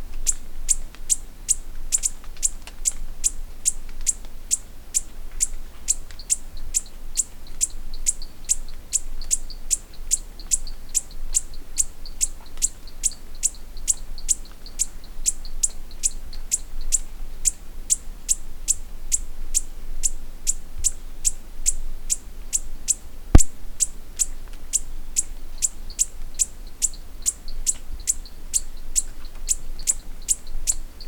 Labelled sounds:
Buff-thighed Puffleg (Haplophaedia assimilis)
- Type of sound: call